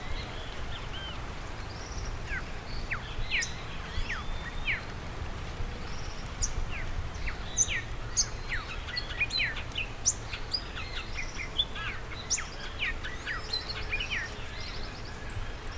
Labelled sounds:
Olivaceous Saltator (Saltator olivascens)
- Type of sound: song